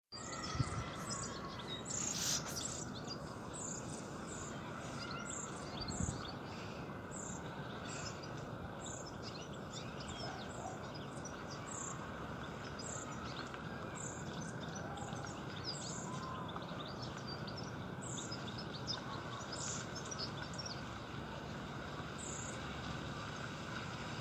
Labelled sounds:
European Goldfinch (Carduelis carduelis)
- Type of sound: song
- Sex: male
- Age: adult
- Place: Observatorielunden (near Stockholm), Stockholm Municipality, Stockholms län, Sweden
- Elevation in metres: 40
- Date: 2022-11-28 13:00